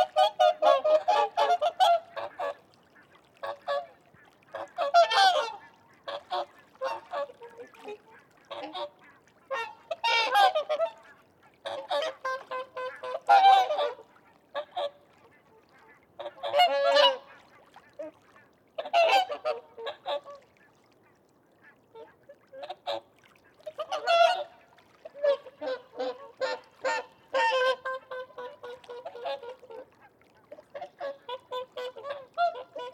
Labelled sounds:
Whooper Swan (Cygnus cygnus)
- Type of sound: call